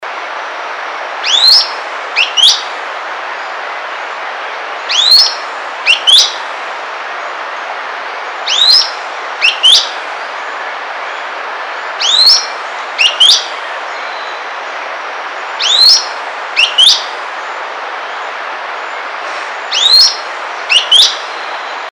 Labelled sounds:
Ochre-cheeked Spinetail (Synallaxis scutata)
- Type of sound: song
- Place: Bolivia Tariquia, El Cajón, Tarija, Bolivia
- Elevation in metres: 670
- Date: 2004-08-19 6:40